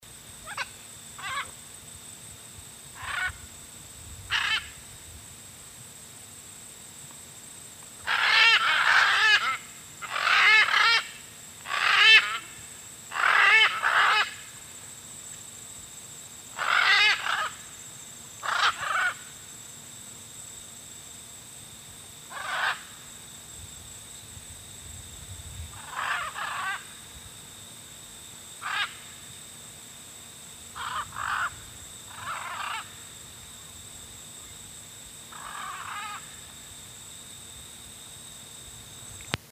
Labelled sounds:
Blue-and-yellow Macaw (Ara ararauna)
- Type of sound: call
- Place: Selvablue Private Reserve, Bolivia
- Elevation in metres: 140
- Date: 2006-08-09 06:20
- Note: calls in flight